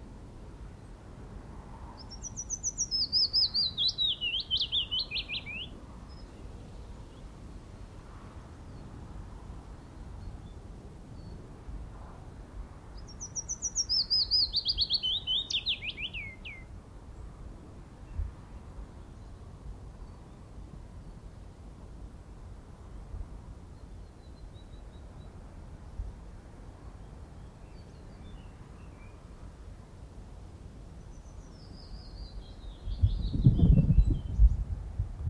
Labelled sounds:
Willow Warbler (Phylloscopus trochilus)
- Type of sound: song